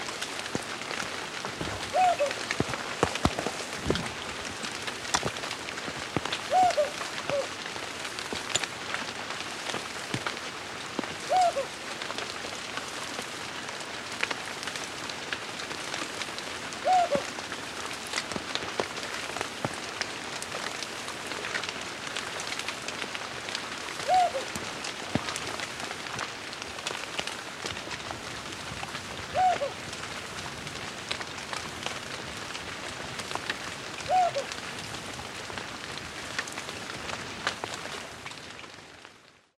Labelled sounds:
Jocotoco Antpitta (Grallaria ridgelyi)